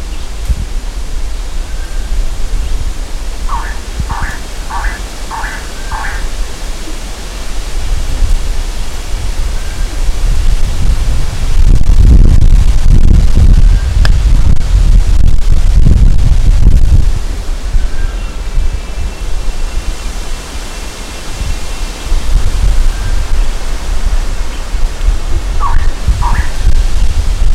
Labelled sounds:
Elegant Trogon (Trogon elegans)